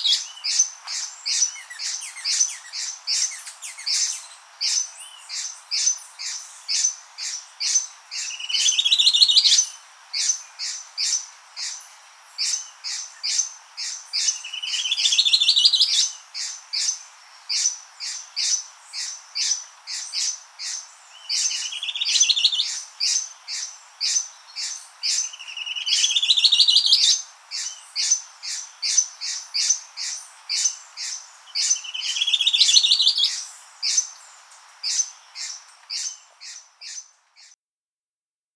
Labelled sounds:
Wedge-billed Woodcreeper (Glyphorynchus spirurus)
- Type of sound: song